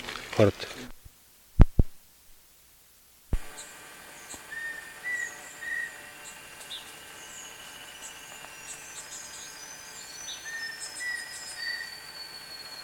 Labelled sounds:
Pheasant Cuckoo (Dromococcyx phasianellus)
- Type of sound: song
- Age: adult
- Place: Reserva Papel Misionero, Guaraní Department, Misiones Province, Argentina
- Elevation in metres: 420
- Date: 2009-08-31 06:30
- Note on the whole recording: Individuo vocalizando y luego bajo efecto de playback en selva primaria con abundante chachí bravo (Alsophila setosa) en el sotobosque